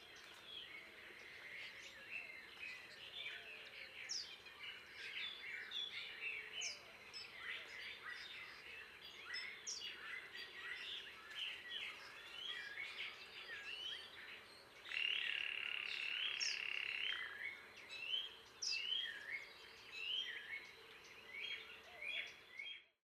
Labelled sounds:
Green Jay (Cyanocorax luxuosus)
- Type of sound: call